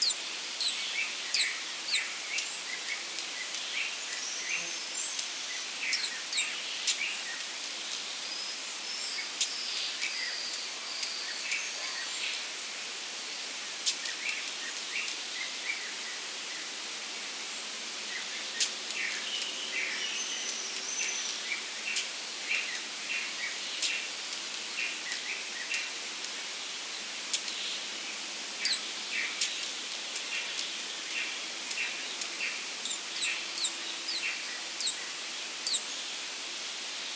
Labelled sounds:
Versicolored Emerald (Chrysuronia versicolor)